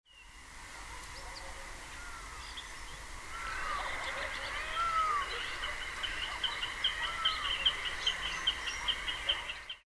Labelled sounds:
Indian Peafowl (Pavo cristatus)
- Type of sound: song
- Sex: male
- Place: Gmina Leoncin (near Leoncin), nowodworski, mazowieckie, Poland
- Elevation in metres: 70
- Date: 2015-04-27 11:00
- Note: Natural sound level and quality from far distance. Changing call level caused by redirecting the parabolic microphone